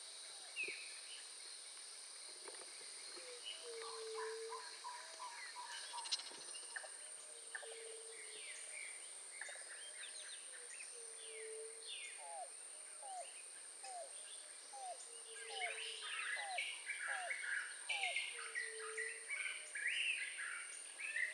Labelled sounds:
Yellow-billed Cuckoo (Coccyzus americanus)
- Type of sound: song